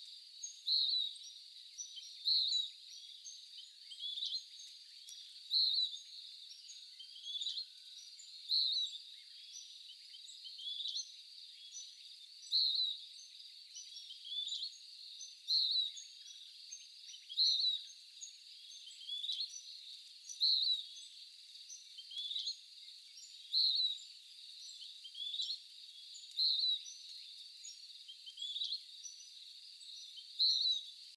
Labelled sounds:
Western Wood Pewee (Contopus sordidulus)
- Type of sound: dawn song